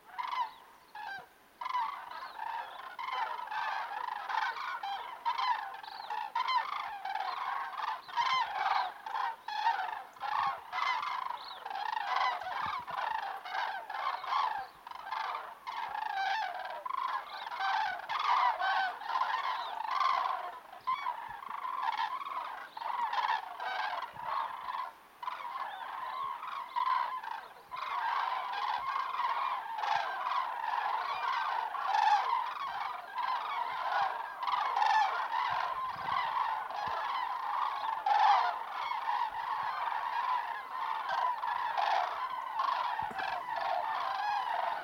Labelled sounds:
Common Crane (Grus grus)
- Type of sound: call, flight call
- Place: Arles, Bouches-du-Rhône, Provence-Alpes-Côte d'Azur, France
- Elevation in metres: 0
- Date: 2019-11-16 17:30